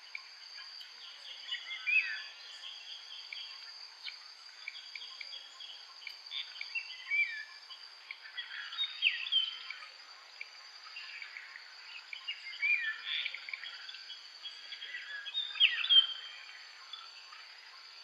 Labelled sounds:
Waller's Starling (Onychognathus walleri)